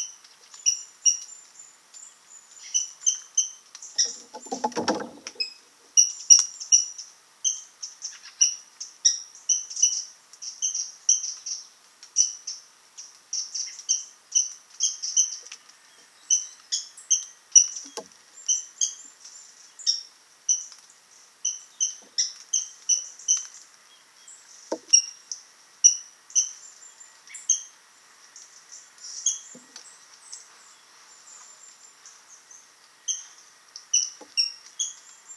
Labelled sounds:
Water Rail (Rallus aquaticus)